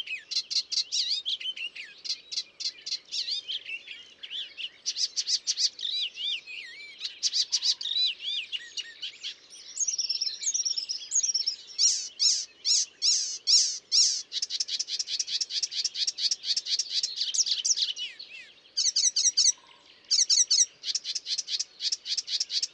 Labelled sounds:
Icterine Warbler (Hippolais icterina)
- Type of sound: song